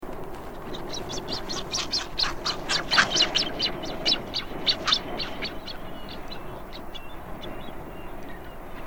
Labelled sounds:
Ashy-headed Goose (Chloephaga poliocephala)
- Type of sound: call
- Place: Laguna Verde, Porvenir, XII Region, Chile
- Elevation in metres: 50
- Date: 2011-10-26 09:45
- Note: calls from a flushing trio of birds; extreme wind noise in the background